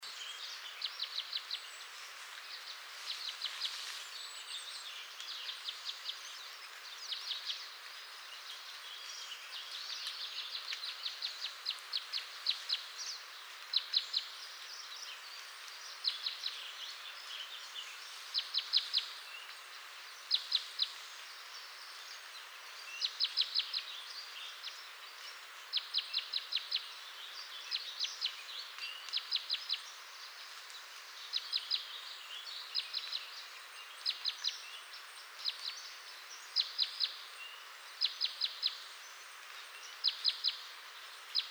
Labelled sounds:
Red Crossbill (Loxia curvirostra)
- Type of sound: call
- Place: Fish Creek, near Hyder, Alaska, United States
- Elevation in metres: 40
- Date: 2014-06-23 11:51
- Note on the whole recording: calling perched, and in last ten seconds calling in flight and then perching again; Type 3, with a very long tail on the call; best at the end; 1st group recorded at this location